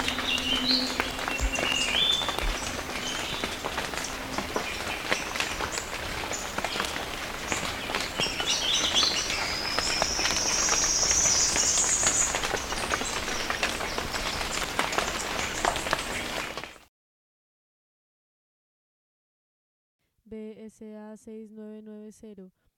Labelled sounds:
Three-striped Warbler (Basileuterus tristriatus)